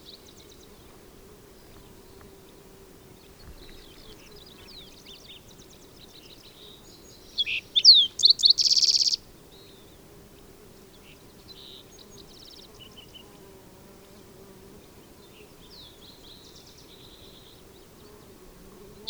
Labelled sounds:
Green-tailed Towhee (Pipilo chlorurus)
- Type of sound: song